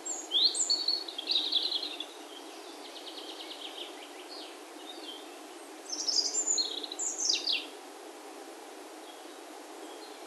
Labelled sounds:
European Robin (Erithacus rubecula)
- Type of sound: song